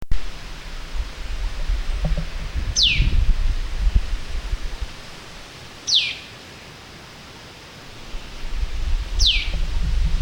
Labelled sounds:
White-browed Laughingthrush (Pterorhinus sannio)
- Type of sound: call
- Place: Loikaw, Loikaw, Kayah State, Myanmar
- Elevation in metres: 900
- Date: 2016-04-21 17:30